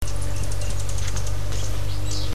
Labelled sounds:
Black-throated Mango (Anthracothorax nigricollis)
- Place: Cesar, Aguachica, Corpocesar HQ, 08°19N; 73°38W, Colombia
- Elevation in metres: 200
- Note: Not seen well - 80% sure